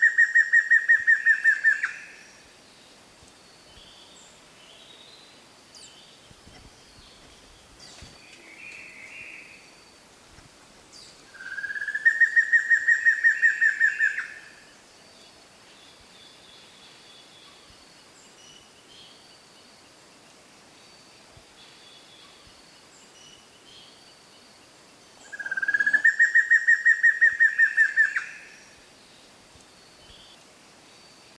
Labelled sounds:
Giant Antshrike (Batara cinerea)
- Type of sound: song